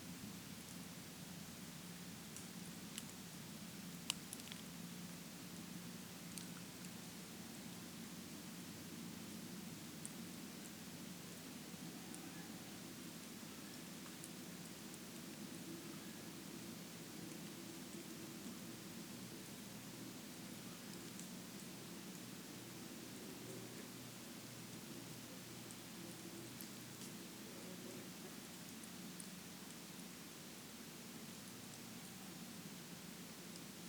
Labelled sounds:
Tawny Owl (Strix aluco)
- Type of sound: song